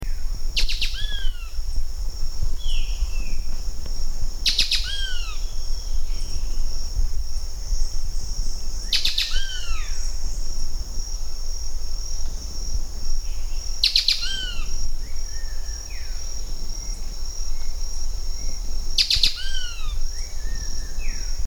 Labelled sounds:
Elegant Woodcreeper (Xiphorhynchus elegans)
- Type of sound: call
- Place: Pantiacolla Lodge, Manu, Madre de Dios, Peru
- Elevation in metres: 350
- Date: 2003-09-07 8:00